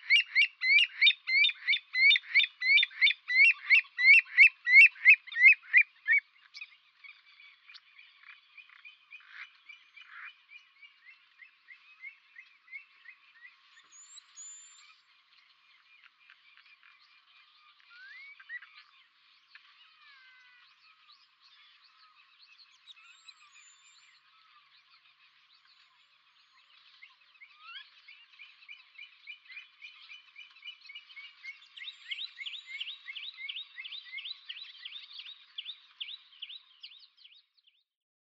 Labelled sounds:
Indian Stone-curlew (Burhinus indicus)
- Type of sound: call
- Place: Bundala Ramsar Wetland, Sri Lanka
- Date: 2016-03-27 8:00